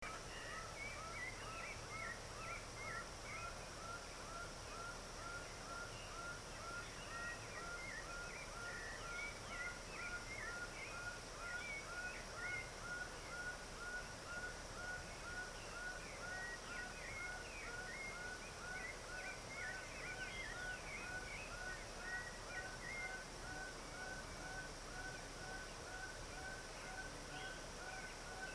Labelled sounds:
Laughing Falcon (Herpetotheres cachinnans)
- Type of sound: alarm call, song
- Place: Capanema, Parana, Brazil
- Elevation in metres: 240
- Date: 2013-12-06 10:30